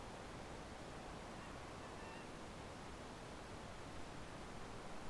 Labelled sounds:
Eurasian Coot (Fulica atra)
- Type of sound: nocturnal flight call
- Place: Great Britain (near Wallington), Greater London, England, United Kingdom
- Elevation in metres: 80
- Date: 2020-04-04 23:16
- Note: Recorded at night using Tascam DR-05x recorder and a Depusheng Shotgun Microphone